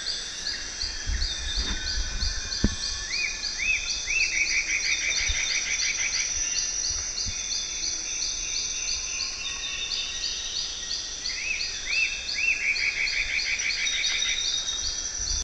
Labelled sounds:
Pearly Antshrike (Megastictus margaritatus)
- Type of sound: song